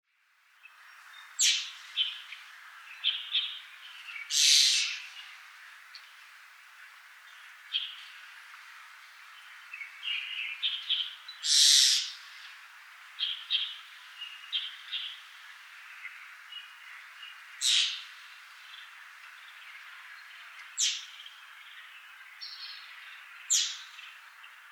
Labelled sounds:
Red-billed Starling (Spodiopsar sericeus)
- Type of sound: call
- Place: Tianlin Community, Shanghai, China
- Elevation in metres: 10
- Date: 2021-04-09 07:30